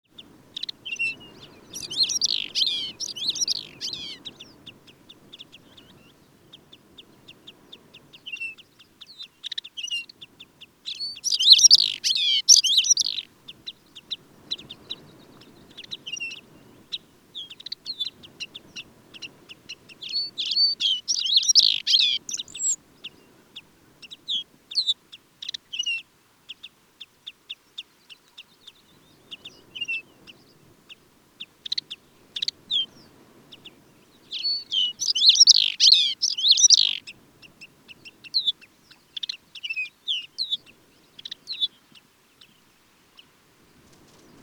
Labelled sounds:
Lapland Longspur (Calcarius lapponicus)
- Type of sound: call, song
- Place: Tavvavuoma, Lappland, Sweden
- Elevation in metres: 547
- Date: 2010-06-23 07:20